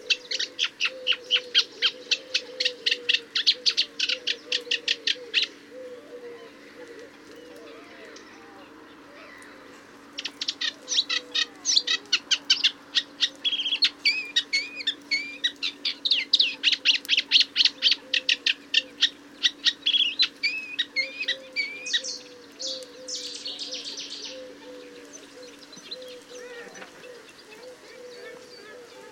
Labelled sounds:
Eurasian Reed Warbler (Acrocephalus scirpaceus)
- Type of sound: song